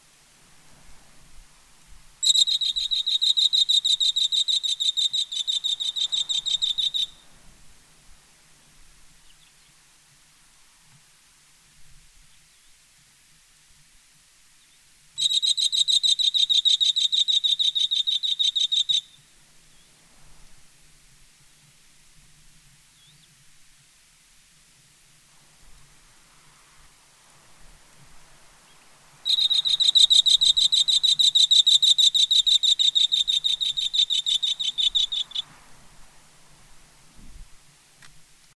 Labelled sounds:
Pander's Ground Jay (Podoces panderi)
- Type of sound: call